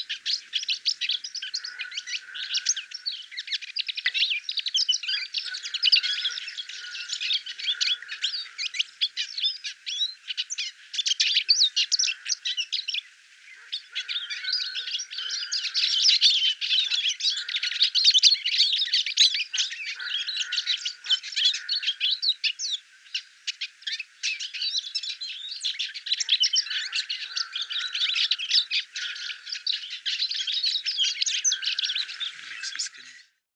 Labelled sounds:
Black Siskin (Spinus atratus)
- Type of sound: song